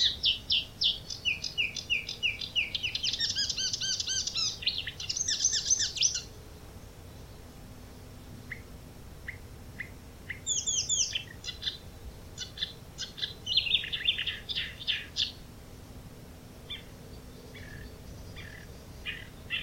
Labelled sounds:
Marsh Warbler (Acrocephalus palustris)
- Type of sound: song